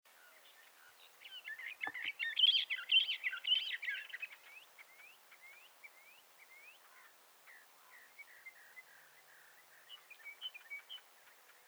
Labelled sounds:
Bendire's Thrasher (Toxostoma bendirei)
- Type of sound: song
- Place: Stateline Road, near Portal, Arizona, United States
- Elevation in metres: 1200
- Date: 2010-06-16 05:54
- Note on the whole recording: 2nd recording of this individual; recording is cleaner in second half